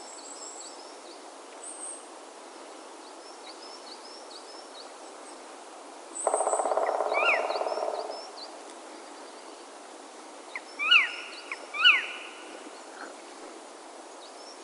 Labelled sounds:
Black Woodpecker (Dryocopus martius)
- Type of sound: call